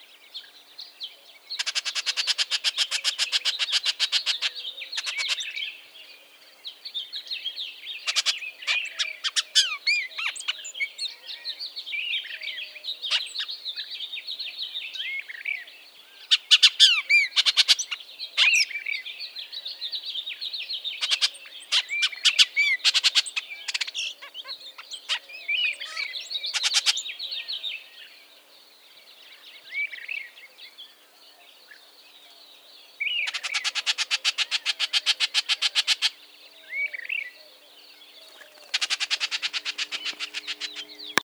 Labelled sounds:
Bullock's Oriole (Icterus bullockii)